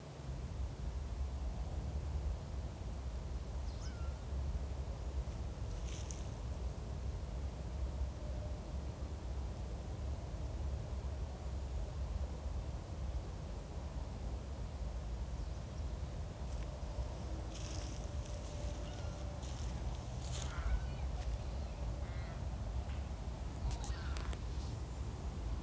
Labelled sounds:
Yellow-browed Warbler (Phylloscopus inornatus)
- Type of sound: call
- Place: Gmina Stegna, Nowy Dwór Gdański County, Pomeranian Voivodeship, Poland
- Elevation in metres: 0
- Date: 2016-09-30 16:00